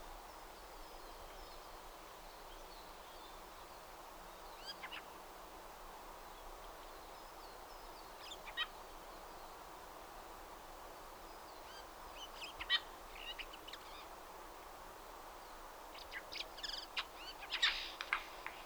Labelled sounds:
Eurasian Jay (Garrulus glandarius)